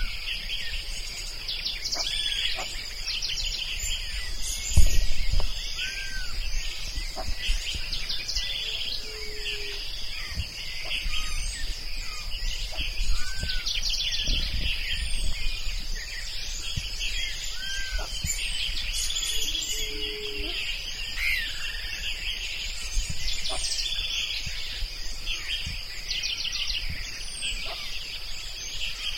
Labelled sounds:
Muscovy Duck (Cairina moschata)
- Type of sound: alarm call